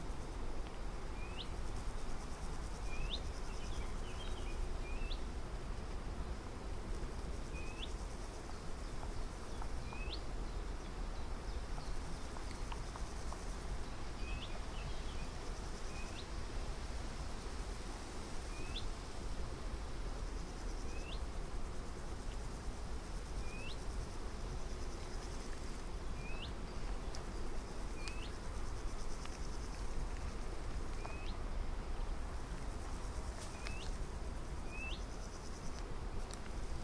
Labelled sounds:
Willow Warbler (Phylloscopus trochilus)
- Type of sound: call